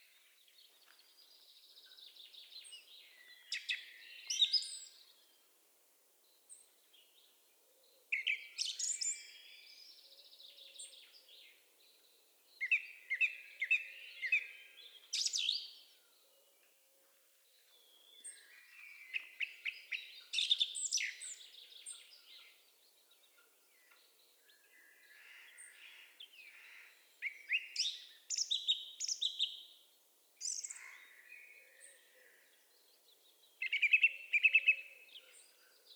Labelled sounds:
Song Thrush (Turdus philomelos)
- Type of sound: song